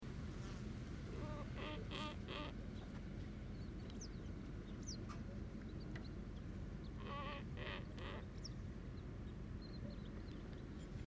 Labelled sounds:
Glossy Ibis (Plegadis falcinellus)
- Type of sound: flight call
- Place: Al Bad', Al Bad, Tabuk Province, Saudi Arabia
- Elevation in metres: 130
- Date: 2021-10-02 19:00